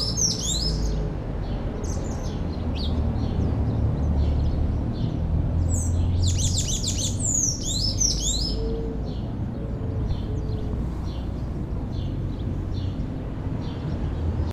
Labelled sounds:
Sayaca Tanager (Thraupis sayaca)
- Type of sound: song